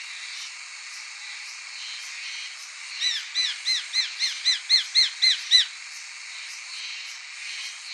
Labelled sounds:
Japanese Sparrowhawk (Accipiter gularis)
- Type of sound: call
- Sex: female
- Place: Yomitan, Okinawa, Japan
- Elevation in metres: 120
- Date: 2014-08-31 07:00
- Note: Female calling from perch. Fledged juvenile in vicinity